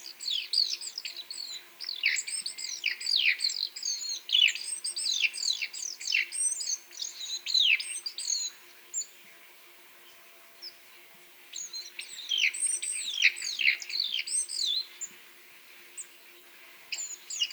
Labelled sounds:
Great Tit (Parus major)